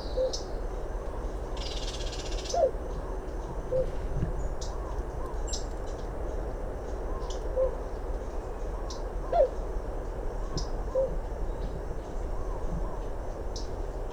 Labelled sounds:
Russet-crowned Motmot (Momotus mexicanus)
- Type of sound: song